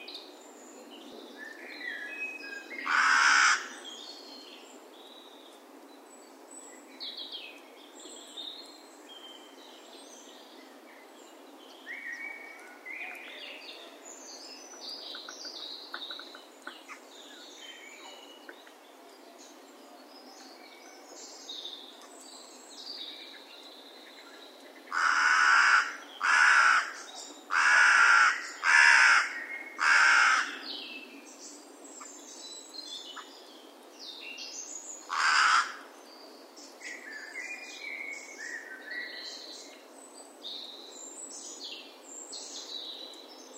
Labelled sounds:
Carrion Crow (Corvus corone)
- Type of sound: call